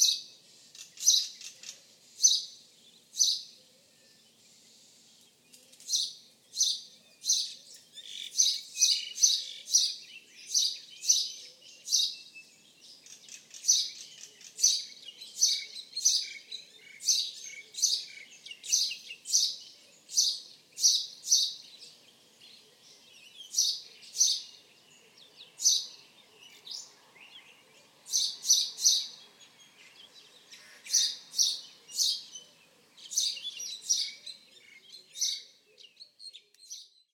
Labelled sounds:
House Sparrow (Passer domesticus)
- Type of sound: call